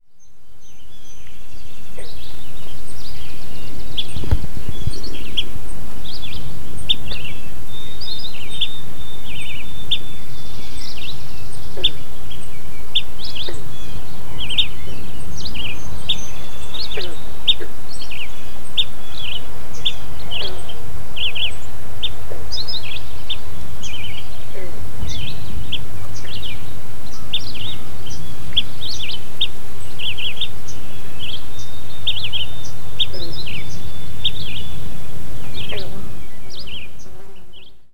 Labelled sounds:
Alder Flycatcher (Empidonax alnorum)
- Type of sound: call
- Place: Watervale Bog, W Weisner's Pond R2T, Canada
- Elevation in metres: 40
- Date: 2020-07-19 08:16